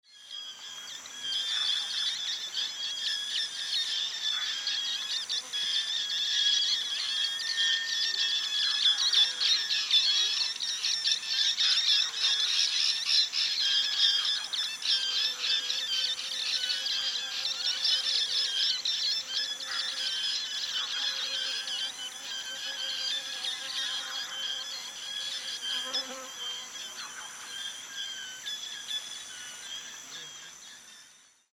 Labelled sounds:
Red-cheeked Parrot (Geoffroyus geoffroyi)
- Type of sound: call
- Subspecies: minor
- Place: Paupe, Frieda River, East Sepik Province, Papua New Guinea
- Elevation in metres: 75
- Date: 2010-06-04 08:00
- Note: A group of c.10 birds flying about over swamp forest canopy